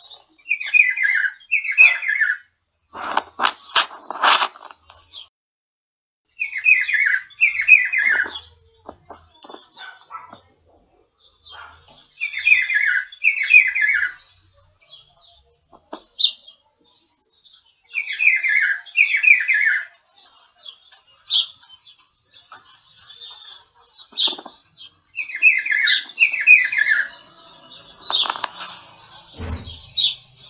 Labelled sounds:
Rufous-browed Peppershrike (Cyclarhis gujanensis)
- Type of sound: song